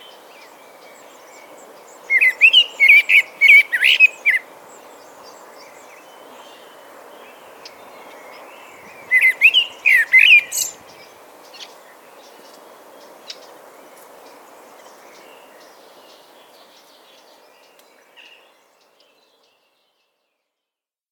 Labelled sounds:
Common Blackbird (Turdus merula)
- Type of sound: song